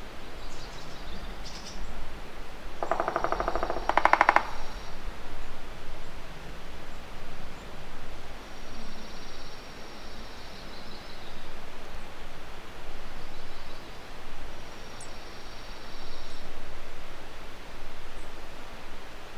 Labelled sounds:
American Three-toed Woodpecker (Picoides dorsalis)
- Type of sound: drumming